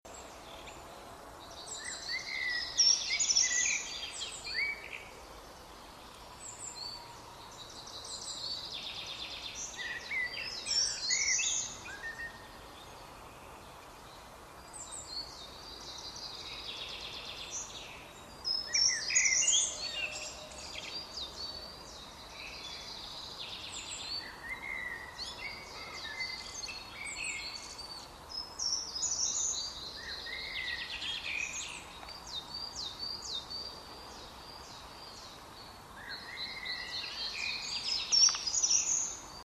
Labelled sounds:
Short-toed Treecreeper (Certhia brachydactyla)
- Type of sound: song
- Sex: male
- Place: Königstuhl Heidelberg, Germany
- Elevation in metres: 550
- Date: 2018-05-11 09:18